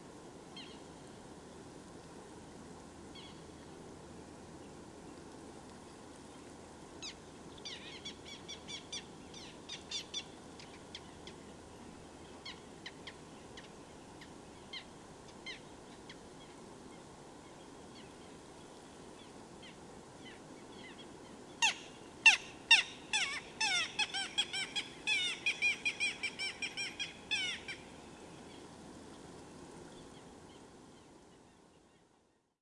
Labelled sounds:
Little Gull (Hydrocoloeus minutus)